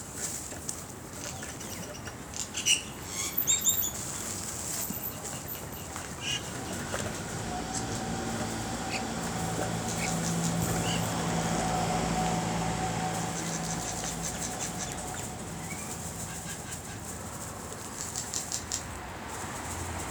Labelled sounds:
Australian White Ibis (Threskiornis molucca)
- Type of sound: call